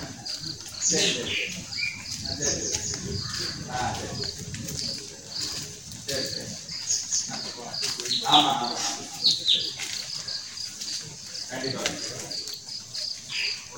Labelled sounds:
Golden-fronted Leafbird (Chloropsis aurifrons)